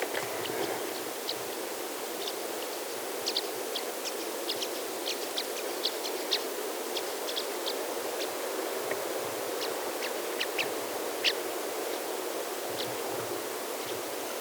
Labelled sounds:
Blyth's Pipit (Anthus godlewskii)
- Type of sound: call, flight call
- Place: Baikal Ringing Station, Tankhoy, Irkutsk, Russian Federation
- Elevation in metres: 440
- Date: 2018-05-15 16:14